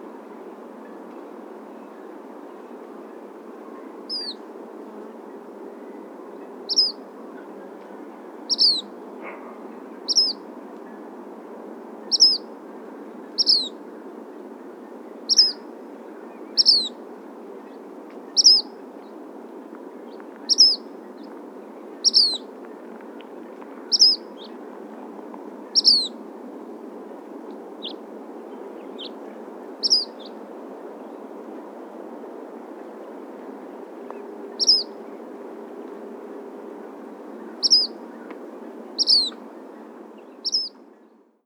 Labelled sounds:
Black Phoebe (Sayornis nigricans)
- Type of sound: song